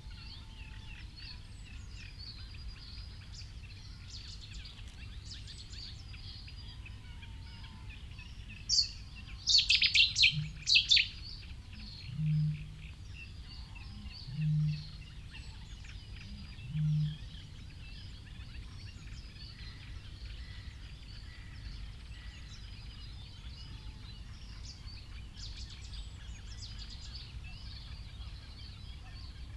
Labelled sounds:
Eurasian Bittern (Botaurus stellaris)
- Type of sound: song